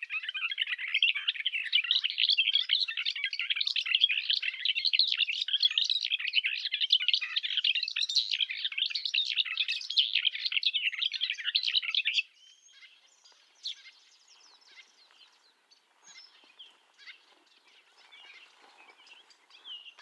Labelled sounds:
Booted Warbler (Iduna caligata)
- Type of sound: song